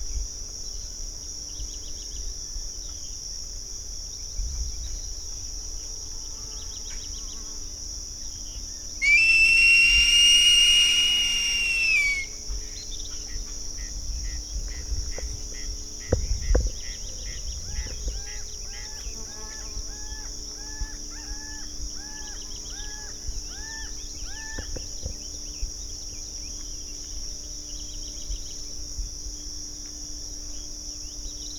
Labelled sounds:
Great Black Hawk (Buteogallus urubitinga)
- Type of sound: song